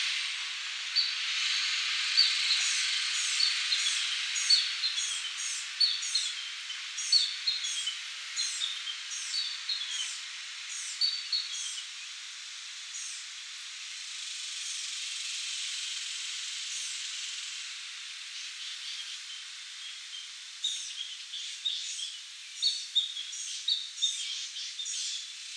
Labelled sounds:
Mississippi Kite (Ictinia mississippiensis)
- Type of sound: call
- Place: Wichita Mountains NWR, Comanche County, Oklahoma, United States
- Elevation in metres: 480
- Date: 2018-07-27 14:40